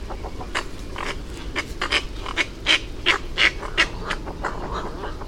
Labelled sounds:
Western Cattle Egret (Bubulcus ibis)
- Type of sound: call
- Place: Pla de Mallorca (near Muro), Illes Balears, Illes Balears, Spain
- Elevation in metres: 0
- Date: 2018-04-08 18:00